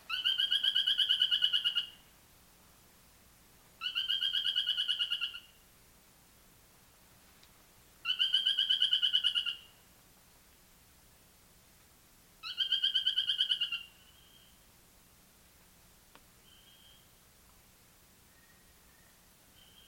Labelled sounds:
Narino Tapaculo (Scytalopus vicinior)
- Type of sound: song